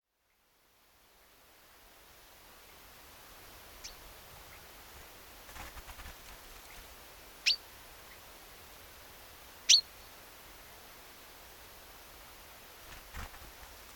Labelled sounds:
Common Chaffinch (Fringilla coelebs)
- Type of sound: call
- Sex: female
- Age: adult
- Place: Valle del Guadiato (near Villaviciosa de Córdoba), Córdoba, Andalucía, Spain
- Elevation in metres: 320
- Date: 2023-12-20
- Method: in the hand